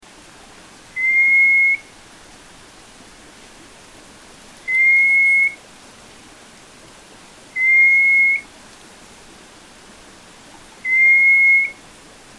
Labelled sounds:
Bicolored Antpitta (Grallaria rufocinerea)
- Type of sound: song
- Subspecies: romeroana
- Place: Santa Barbara, Sucumbios, Ecuador
- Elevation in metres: 2800
- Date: 2011-08-31 13:00